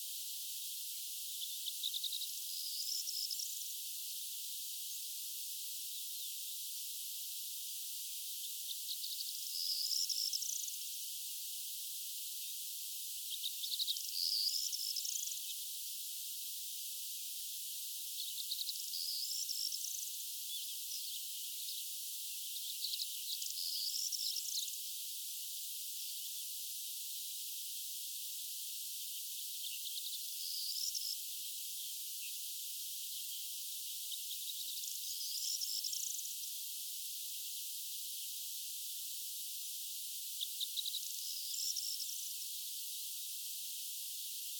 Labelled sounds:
Corn Bunting (Emberiza calandra)
- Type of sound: song
- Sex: male
- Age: adult
- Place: Campo de Belchite (near Vinaceite), Teruel, Aragón, Spain
- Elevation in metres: 240
- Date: 2015-03-08 08:00